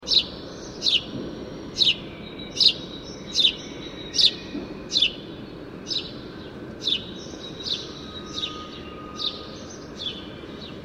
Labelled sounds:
House Sparrow (Passer domesticus)
- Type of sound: call
- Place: Villeurbanne, Rhône, Auvergne-Rhône-Alpes, France
- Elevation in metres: 170
- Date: 2020-04-24 06:00